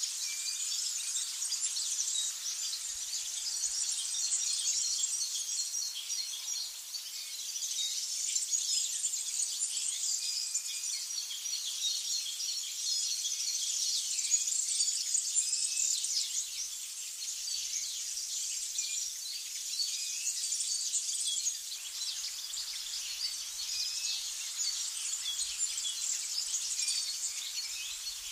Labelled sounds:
European Serin (Serinus serinus)
- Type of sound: song